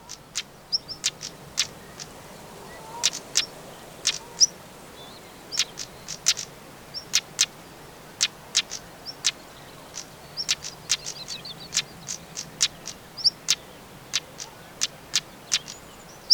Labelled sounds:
European Stonechat (Saxicola rubicola)
- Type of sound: alarm call, call
- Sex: female, male
- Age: adult
- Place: Whixall, Shropshire, England, United Kingdom
- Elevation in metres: 90
- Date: 2022-05-18 08:30
- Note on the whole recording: A pair of Stonechats guarding a brood of fledglings on the edge of a lowland raised bog. It is mainly the male, but the female also joined in. Recorded with a Tascam DR-100mk III, Sennheiser ME66 in a Rode blimp